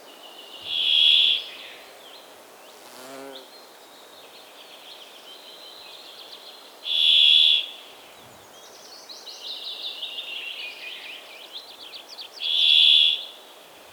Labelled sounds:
Brambling (Fringilla montifringilla)
- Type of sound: song